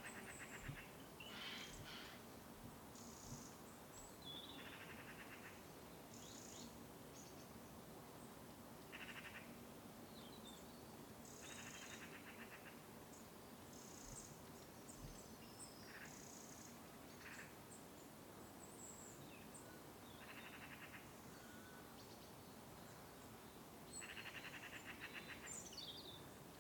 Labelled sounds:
Eurasian Magpie (Pica pica)
- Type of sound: call